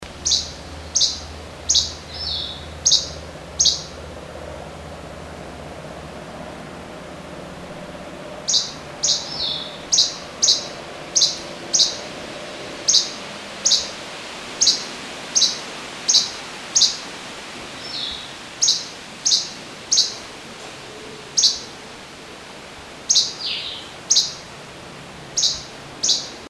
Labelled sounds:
Least Flycatcher (Empidonax minimus)
- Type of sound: song
- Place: Cherohala Skyway, Hooper Bald, Nantahala National Forest, North Carolina, United States
- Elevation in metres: 1500
- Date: 2012-06-04
- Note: Often seen along here in secondary forest understory